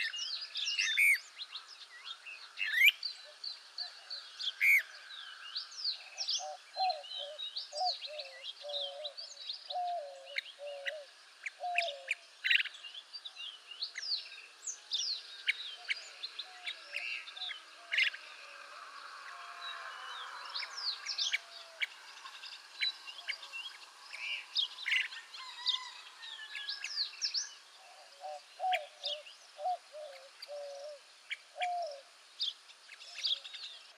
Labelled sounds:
Brown-crested Flycatcher (Myiarchus tyrannulus)